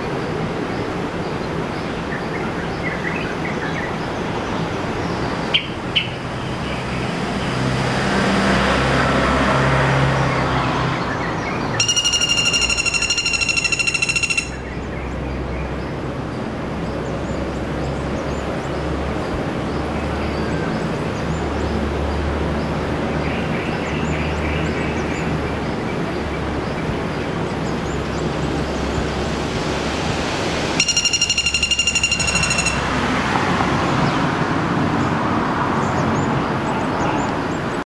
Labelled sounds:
Common Flameback (Dinopium javanense)
- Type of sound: call